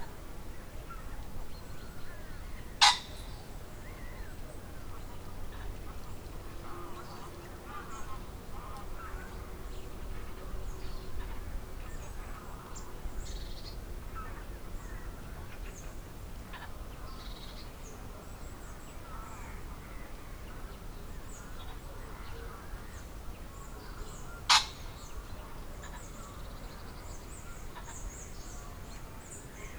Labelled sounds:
Common Pheasant (Phasianus colchicus)
- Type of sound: call